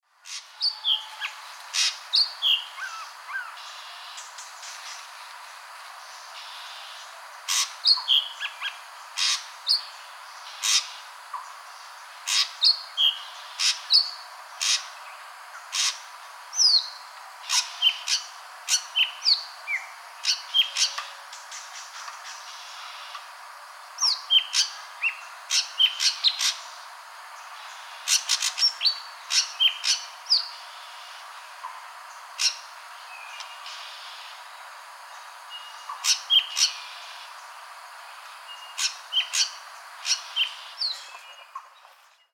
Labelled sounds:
Ashy Drongo (Dicrurus leucophaeus)
- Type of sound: song
- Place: Thi Nuey Station, Thung Yai Naresuan Wildlife Sanctuary, Thailand
- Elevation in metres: 800
- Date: 2015-01-03 17:00
- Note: Dark plumage. Bird was perched on a post a few metres above vehicle at camp. Generator noise removed with high pass filter